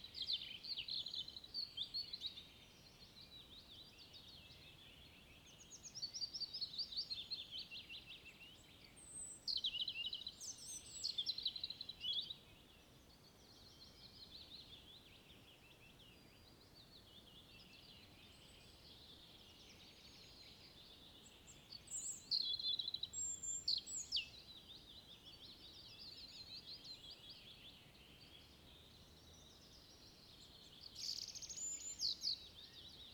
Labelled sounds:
European Robin (Erithacus rubecula)
- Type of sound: song